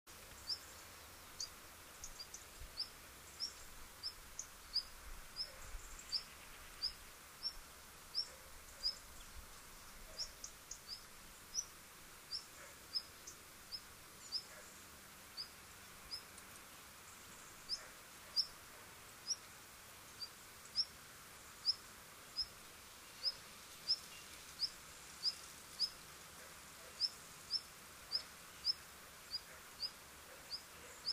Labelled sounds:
Black Redstart (Phoenicurus ochruros)
- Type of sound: call, song
- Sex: male
- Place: parque del alamillo, sevilla, andalucía, Spain
- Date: 2015-11-22
- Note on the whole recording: En este parque se ha utilizado principalmente vegetación autóptona y además hay más macizos de matorral de lo acostumbrado en este tipo de lugares. También hay dos lagunas que se han hecho aprovechando el cercano río Guadalquivir. Por todo ésto y por su cercanía fluvial es un lugar con una alta diversidad ornítica